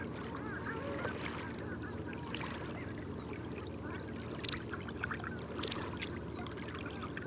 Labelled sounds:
White Wagtail (Motacilla alba)
- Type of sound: flight call
- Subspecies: alba
- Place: Kolkasrags, Latvia
- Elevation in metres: 0
- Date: 2007-04-15 15:18